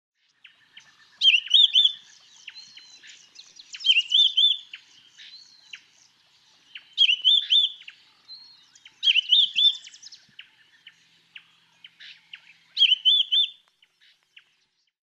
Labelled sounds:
White-browed Scrub Robin (Cercotrichas leucophrys)
- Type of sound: song
- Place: South of Yabello, Ethiopia
- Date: 2015-12-15 7:00